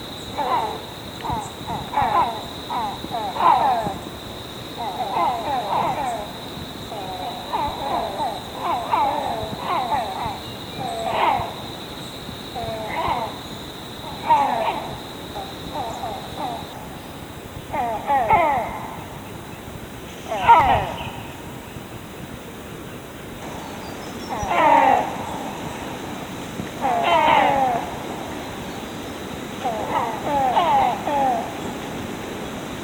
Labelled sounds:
Rufous Hornbill (Buceros hydrocorax)
- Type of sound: call